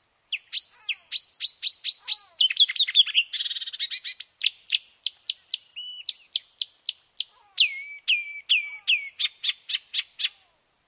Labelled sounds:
Marsh Warbler (Acrocephalus palustris)